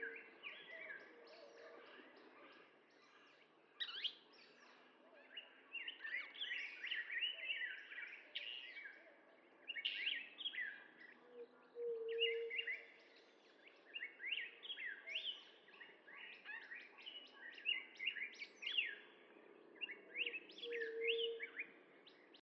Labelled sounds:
White-tipped Dove (Leptotila verreauxi)
- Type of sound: song